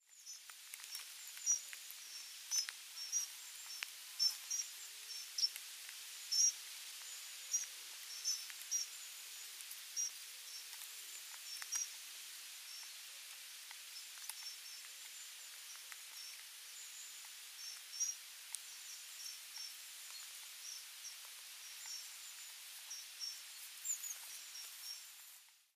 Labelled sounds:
Dunnock (Prunella modularis)
- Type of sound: call
- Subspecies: occidentalis
- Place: Great Britain, Norfolk, England, United Kingdom
- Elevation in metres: 10
- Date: 2019-09-22 10:00